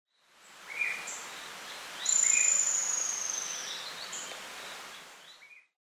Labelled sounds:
Spotted Barbtail (Premnoplex brunnescens)
- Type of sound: song
- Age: adult
- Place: Pereira, Risaralda, Colombia
- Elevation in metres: 2000
- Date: 2023-07-30 06:30